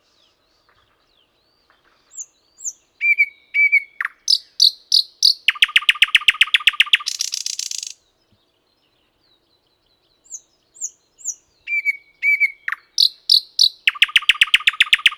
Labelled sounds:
Thrush Nightingale (Luscinia luscinia)
- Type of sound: song